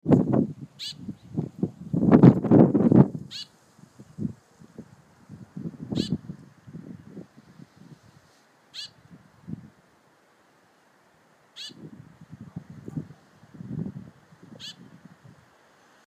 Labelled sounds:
Austral Thrush (Turdus falcklandii)
- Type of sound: call
- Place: El Chaltén, Lago Argentino Department, Santa Cruz, Argentina
- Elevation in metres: 550
- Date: 2015-01-25 17:00
- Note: The bird was less than 20 ft from me in a low bush and was an adult. Recorded with iPhone 5s